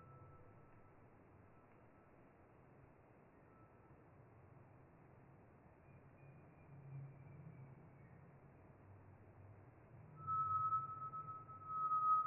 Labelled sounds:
Solitary Tinamou (Tinamus solitarius)
- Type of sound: call